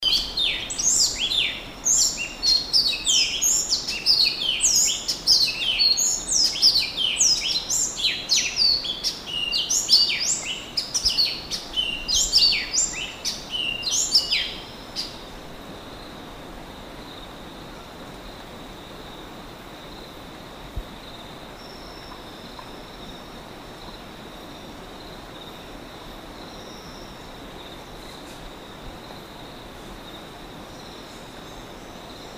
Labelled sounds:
Giant Sunbird (Dreptes thomensis)
- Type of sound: song
- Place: Monte Carmo, Sao Tome
- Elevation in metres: 130
- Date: 2016-08-09 18:00